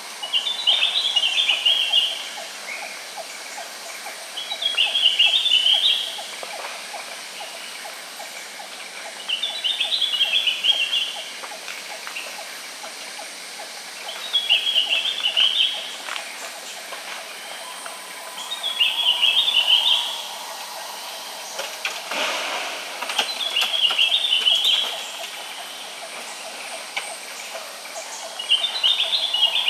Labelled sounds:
Spectacled Bulbul (Ixodia erythropthalmos)
- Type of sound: song